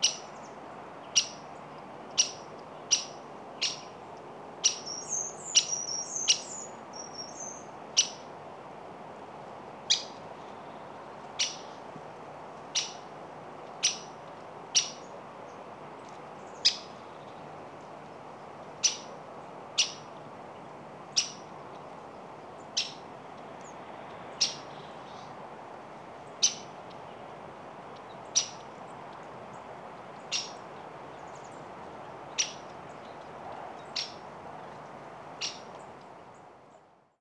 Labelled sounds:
Great Spotted Woodpecker (Dendrocopos major)
- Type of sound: call